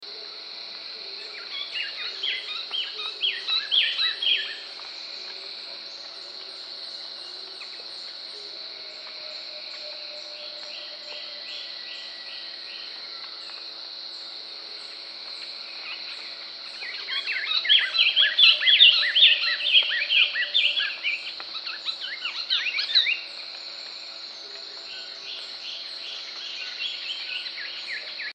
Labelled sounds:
Brown Tit-Babbler (Macronus striaticeps)
- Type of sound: song
- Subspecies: mindanensis
- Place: Mindanao: Bislig; PICOP, Philippines
- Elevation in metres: 100
- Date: 2010-04-20